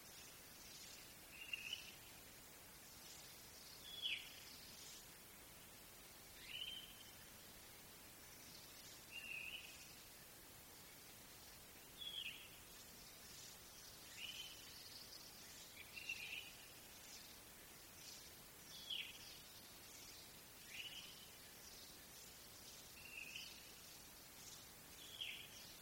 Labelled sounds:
Streaked Wren-Babbler (Gypsophila brevicaudata)